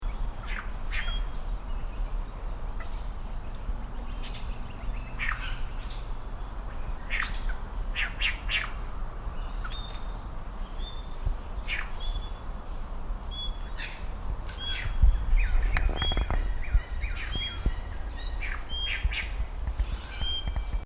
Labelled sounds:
Eastern Whipbird (Psophodes olivaceus)
- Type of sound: call
- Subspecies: olivaceus
- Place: Garigal National Park, NSW, Australia
- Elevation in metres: 100